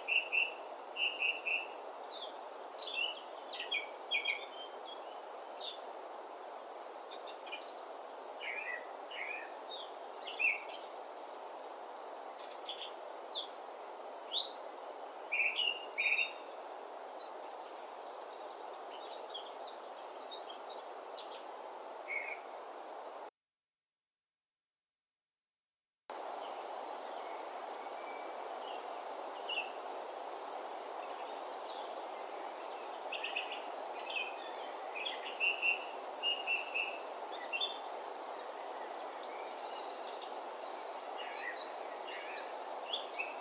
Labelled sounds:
Song Thrush (Turdus philomelos)
- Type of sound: song